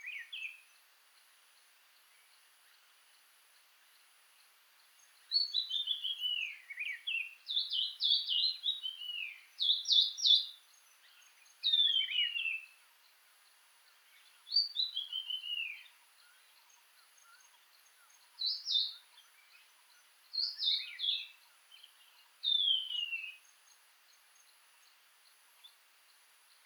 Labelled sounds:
Buff-breasted Babbler (Pellorneum tickelli)
- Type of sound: song